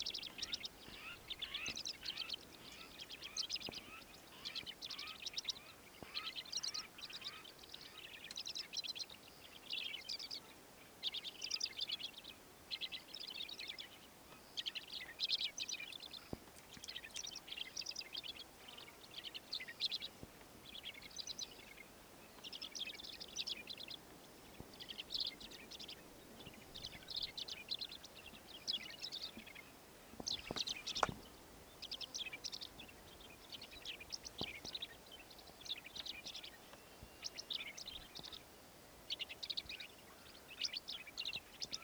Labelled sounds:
Melodious Lark (Mirafra cheniana)
- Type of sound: call